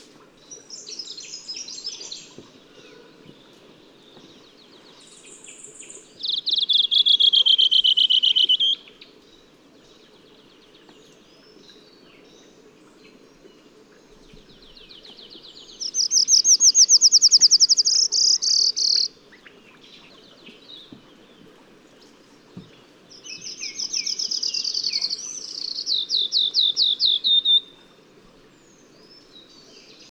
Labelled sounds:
Stripe-throated Jery (Neomixis striatigula)
- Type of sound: song